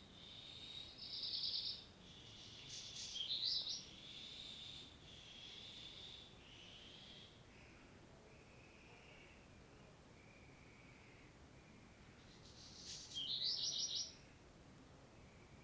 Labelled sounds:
Black Redstart (Phoenicurus ochruros)
- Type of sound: song